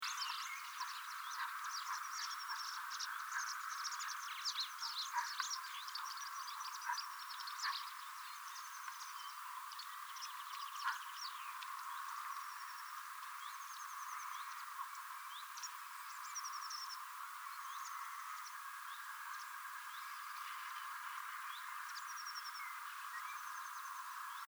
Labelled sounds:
White Wagtail (Motacilla alba)
- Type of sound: alarm call, flight call, song
- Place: Naturpark Stromberg-Heuchelberg, Baden-Württemberg, Germany
- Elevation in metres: 240
- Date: 2014-03-29
- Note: Two White Wagtails are chasing a circling Sparrowhawk (female?) - height about 30 metres -, then return to vineyard. Noon